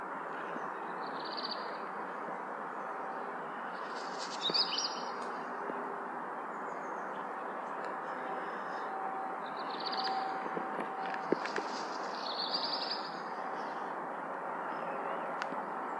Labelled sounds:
Black Redstart (Phoenicurus ochruros)
- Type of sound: song
- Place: Bobingen / Schwettinger -in Bayern, Germany
- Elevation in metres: 516
- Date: 2020-09-10 08:30
- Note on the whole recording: in small town habitat ..180 m near the railway station the bird was singing on a streetlight wire, above me. ..and stopped then singing when traffic went too strong